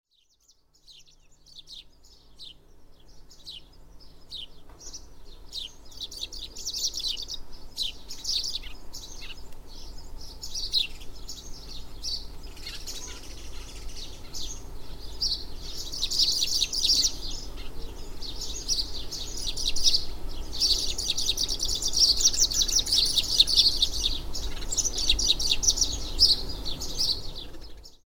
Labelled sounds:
Dead Sea Sparrow (Passer moabiticus)
- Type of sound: song
- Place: Jahara pool reserve, Kuwait
- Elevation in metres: 0
- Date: 2014-03-11 16:00